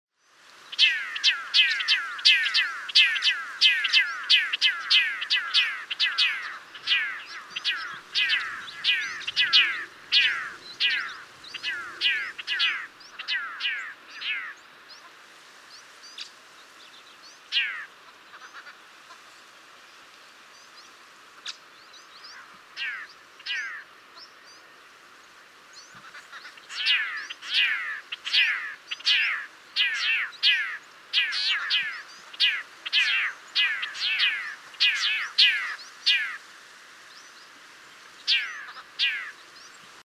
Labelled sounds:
Black-crowned Tchagra (Tchagra senegalus)
- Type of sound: call
- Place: Melka Ghebdu, Ethiopia
- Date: 2015-12-04 9:30